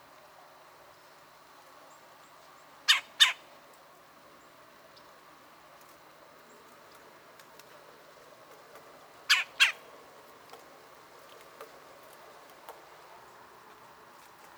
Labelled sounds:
Red-bellied Woodpecker (Melanerpes carolinus)
- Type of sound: call